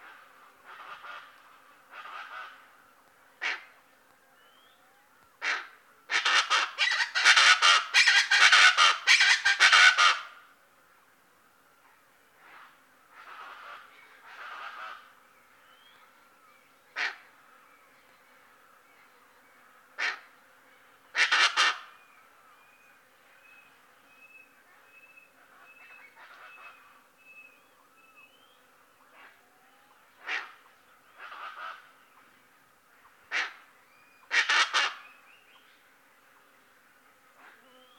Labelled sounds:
Chaco Chachalaca (Ortalis canicollis)